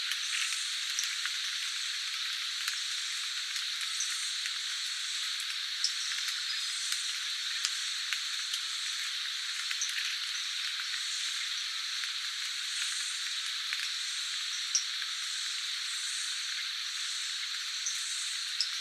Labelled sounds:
Tanzanian Illadopsis (Illadopsis distans)